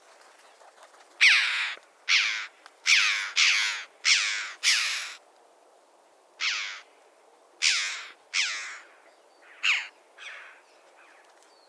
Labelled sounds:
Red-billed Chough (Pyrrhocorax pyrrhocorax)
- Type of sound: call
- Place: Leuk, Rotafen (near Leuk), Leuk, Wallis, Switzerland
- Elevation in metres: 950
- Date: 2021-01-26 14:30